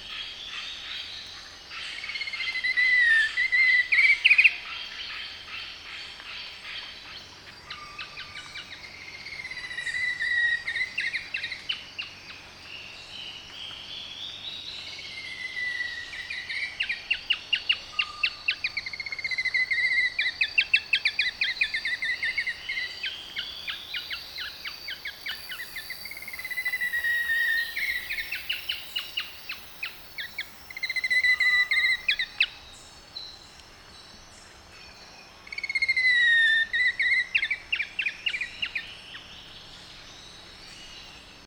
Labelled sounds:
Tschudi's Woodcreeper (Xiphorhynchus chunchotambo)
- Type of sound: song